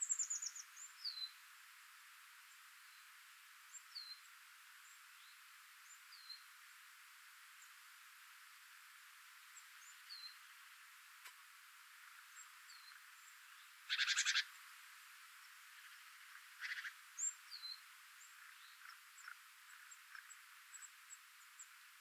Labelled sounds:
Great Tit (Parus major)